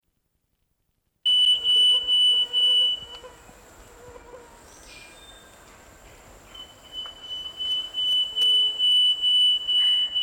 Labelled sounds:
Blue Jewel-babbler (Ptilorrhoa caerulescens)
- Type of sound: call, song
- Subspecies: nigricrissus
- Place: Varirata National Park, Central Province, Papua New Guinea
- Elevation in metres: 750
- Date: 1996-08-18 11:00
- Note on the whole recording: Reference: NG6-7: 49:05-49:28